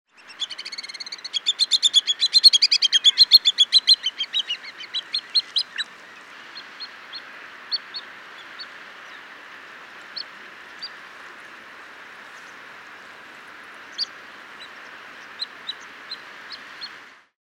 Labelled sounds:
Ibisbill (Ibidorhyncha struthersii)
- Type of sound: call
- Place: Yushu, Qinghai, China
- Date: 2019-07-12 11:00